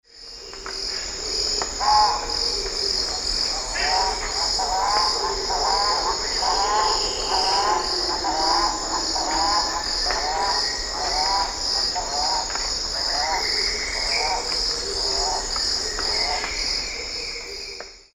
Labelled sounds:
Broad-billed Motmot (Electron platyrhynchum)
- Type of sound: call
- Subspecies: platyrhynchum
- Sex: male
- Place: Esmeraldas: Corriente Grande, Salto del Bravo, Río Bravo, Ecuador
- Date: 2001-05-28